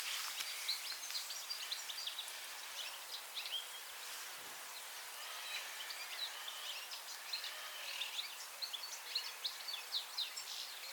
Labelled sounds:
European Goldfinch (Carduelis carduelis)
- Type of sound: song
- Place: Baix Camp (near Cambrils), Tarragona, Catalunya, Spain
- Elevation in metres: 0
- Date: 2021-01-30 10:30